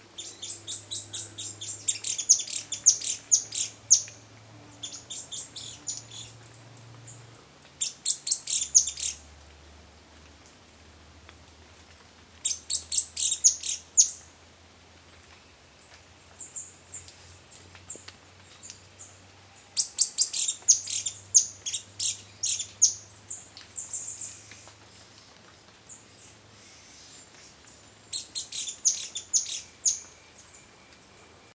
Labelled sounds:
Flavescent Flycatcher (Myiophobus flavicans)
- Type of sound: song